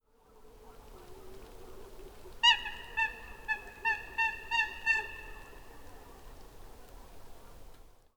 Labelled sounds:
Eurasian Coot (Fulica atra)
- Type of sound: flight call
- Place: Kelu, Lihula Parish, Lääne maakond, Estonia
- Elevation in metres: 10
- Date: 2017-04-13 01:00
- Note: Open fields, farmhouses. At migration time a lot of migration traffic overhead